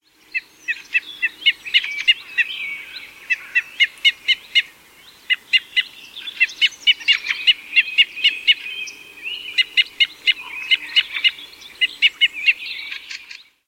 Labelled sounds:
Parrot Crossbill (Loxia pytyopsittacus)
- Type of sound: call
- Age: juvenile
- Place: Pehtsalo, Laitila, Southwest Finland, Finland
- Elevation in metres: 30
- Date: 2011-04-25 17:00